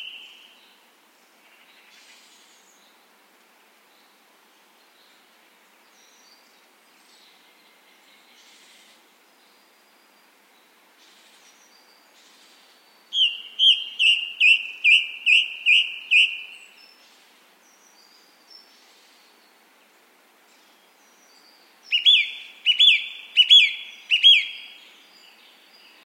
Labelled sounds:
Song Thrush (Turdus philomelos)
- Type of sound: song